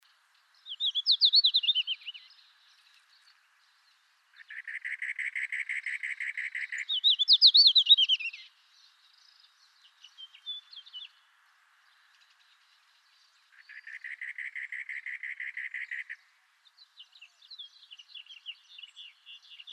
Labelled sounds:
Mangrove Warbler (Setophaga petechia)
- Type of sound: flight call, song
- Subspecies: rhizophorae
- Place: Estero El Soldado, San Carlos, Guaymas, Sonora, Mexico
- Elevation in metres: 5
- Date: 2018-05-08 06:23
- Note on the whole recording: individual no 6 recorded today, from mesquites just outside the mangrove area; flight notes at 1:17 and 1:33; Estero El Soldado